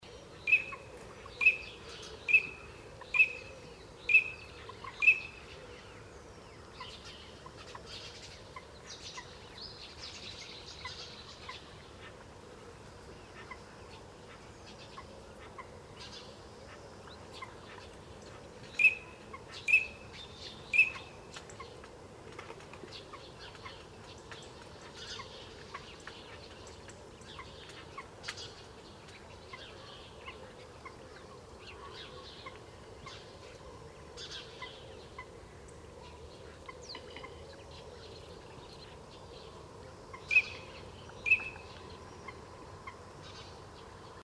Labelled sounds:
Eurasian Teal (Anas crecca)
- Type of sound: call
- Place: Estany d'Ivars-Vilasana, El Pla d'Urgell, Catalunya, Spain
- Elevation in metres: 240
- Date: 2023-03-04 08:00
- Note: Group